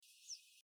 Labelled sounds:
Western Yellow Wagtail (Motacilla flava)
- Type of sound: call, flight call
- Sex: male
- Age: adult
- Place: Tierp, Uppsala län, Sweden
- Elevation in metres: 0
- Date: 2020-10-04 08:07